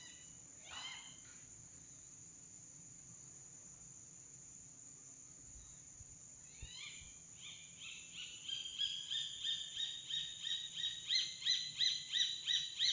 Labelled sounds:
Roadside Hawk (Rupornis magnirostris)
- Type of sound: call
- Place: Leticia, Leticia, Amazonas, Colombia
- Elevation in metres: 86
- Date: 2022-06-27 08:30